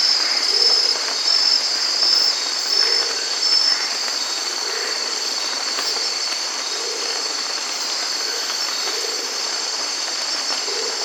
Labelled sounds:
Spectacled Owl (Pulsatrix perspicillata)
- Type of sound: begging call